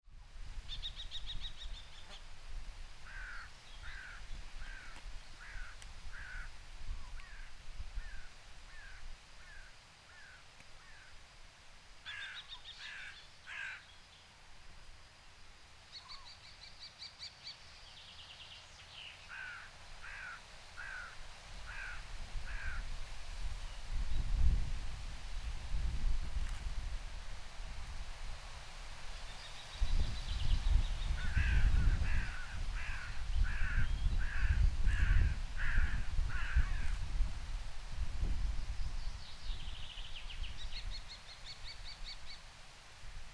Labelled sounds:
Common Kestrel (Falco tinnunculus)
- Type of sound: alarm call, call
- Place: Tykocin, Podlaskie Voivodeship, Poland
- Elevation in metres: 110
- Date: 2021-06-06 14:00
- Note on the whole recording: habitat: forest patch on meadows in a river valey behaviour: pair of birds (probably breeding nearby) trying to chase away a group of hooded crows